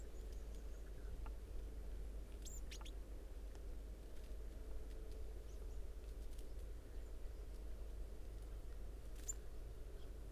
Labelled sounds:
Eurasian Blue Tit (Cyanistes caeruleus)
- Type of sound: call
- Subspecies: obscurus
- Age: adult
- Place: Ryedale District, (near West Lutton), North Yorkshire, England, United Kingdom
- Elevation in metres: 90
- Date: 2020-09-20 07:35
- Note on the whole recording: Blue tit call ... dpa 4060s in parabolic to MixPre3 ... not edited ... background noise ... rain on parabolic